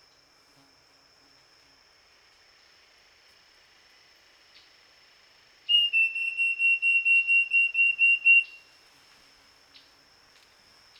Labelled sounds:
Wing-banded Wren (Microcerculus bambla)
- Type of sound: song